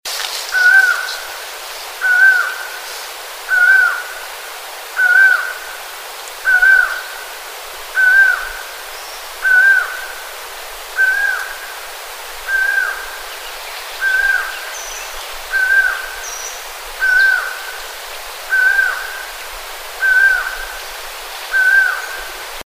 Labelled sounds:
Laughing Falcon (Herpetotheres cachinnans)
- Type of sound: song
- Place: Ubajara, Ceara, Brazil
- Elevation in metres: 850
- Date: 2013-05-14 07:30